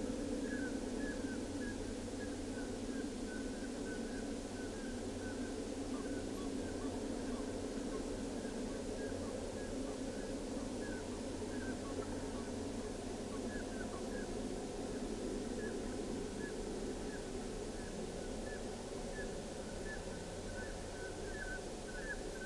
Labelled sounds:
Common Scoter (Melanitta nigra)
- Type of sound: nocturnal flight call